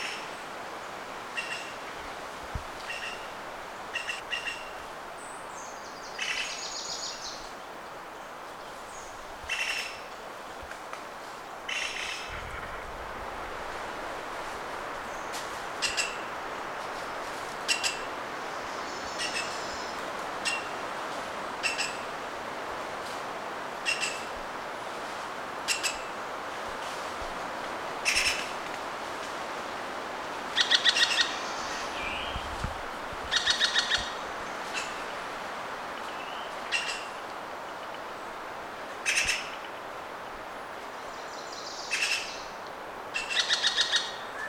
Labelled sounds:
Tufted Jay (Cyanocorax dickeyi)
- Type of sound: call
- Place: Reserva de la Chara Pinta (Tufted Jay Preserve), Sinaloa, Mexico
- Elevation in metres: 2200
- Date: 2015-04-15 11:29
- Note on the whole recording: Two birds lowered calls by bird on ground, other treetop